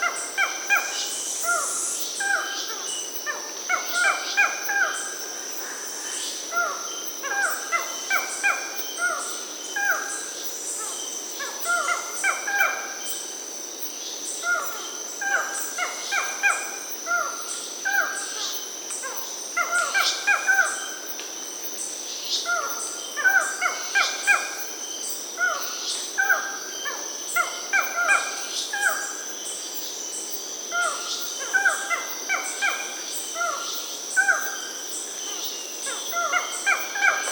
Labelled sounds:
Lined Forest Falcon (Micrastur gilvicollis)
- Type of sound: song